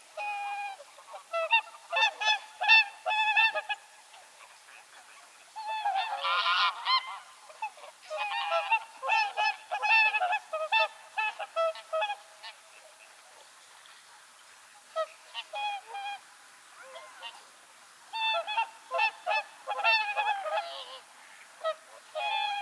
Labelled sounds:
Whooper Swan (Cygnus cygnus)